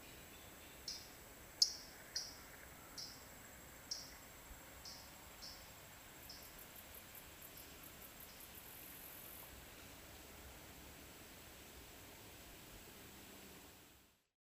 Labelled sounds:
Louisiana Waterthrush (Parkesia motacilla)